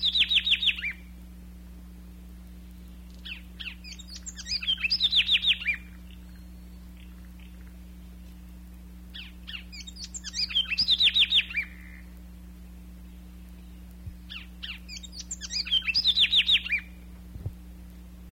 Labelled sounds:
House Wren (Troglodytes aedon)
- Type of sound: song